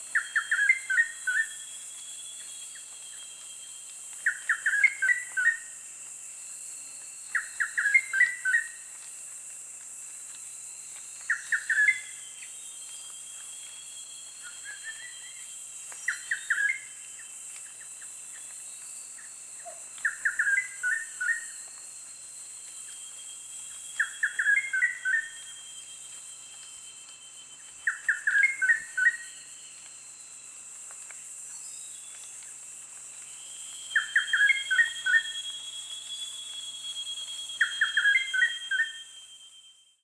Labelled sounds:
Greater Racket-tailed Drongo (Dicrurus paradiseus)
- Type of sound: song